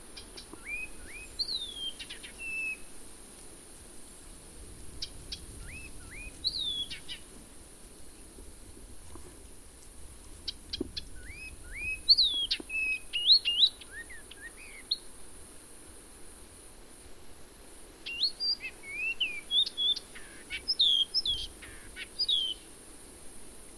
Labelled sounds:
Mountain Yellow Warbler (Iduna similis)
- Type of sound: song
- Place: Bufumbira (near Bwanjebe), Wilaya ya Kisoro, Mkoa wa Magharibi, Uganda
- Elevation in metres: 2500
- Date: 2005-11-22 10:00